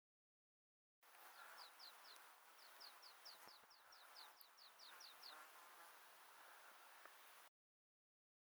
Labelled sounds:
Water Pipit (Anthus spinoletta)
- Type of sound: song
- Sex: male
- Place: Gmina Kościelisko, Powiat tatrzański, Małopolskie, Poland
- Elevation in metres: 2100
- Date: 2020-06-25 11:30
- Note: High pass filter 12dB/1kHz, bird in display over Alpine meadows